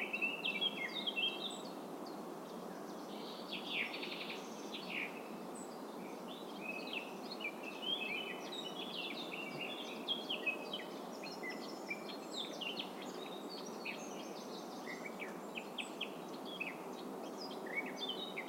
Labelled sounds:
Eurasian Blackcap (Sylvia atricapilla)
- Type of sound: song